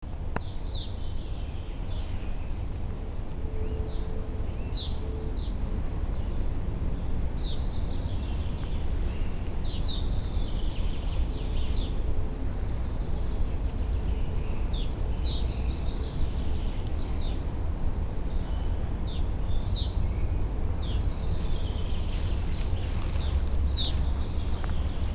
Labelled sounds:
Lapland Longspur (Calcarius lapponicus)
- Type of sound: call
- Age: adult
- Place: Cheboksary, Gorod Cheboksary, Chuvashia Republic, Russian Federation
- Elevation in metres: 100
- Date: 2023-04-05 10:00